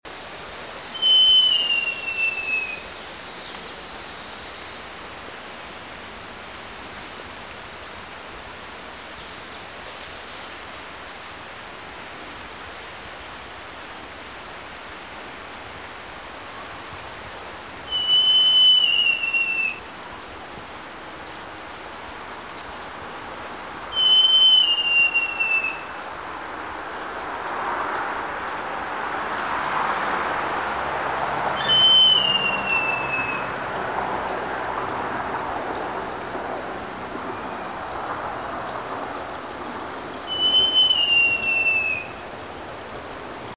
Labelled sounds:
Great Jacamar (Jacamerops aureus)
- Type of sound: song
- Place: Semaphore Hill Road, Panama
- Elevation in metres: 100
- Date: 2002-08-02